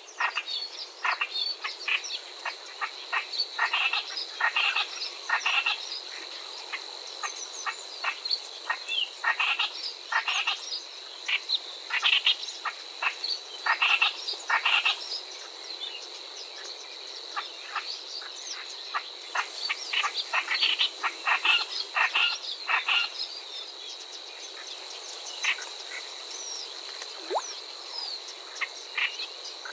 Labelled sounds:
Clamorous Reed Warbler (Acrocephalus stentoreus)
- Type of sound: song